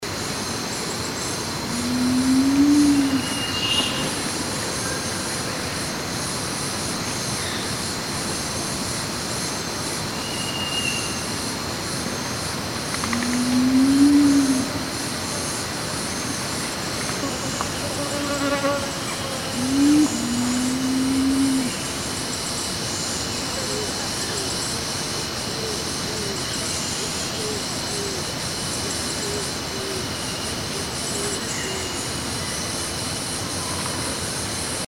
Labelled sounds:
Red-knobbed Imperial Pigeon (Ducula rubricera)
- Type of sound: song
- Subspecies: rufigula
- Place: Mt Austen, Guadalcanal, Solomon Islands
- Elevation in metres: 360
- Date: 2006-12-12 08:35
- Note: Not seen. Tape ref. A 407-412, 422-424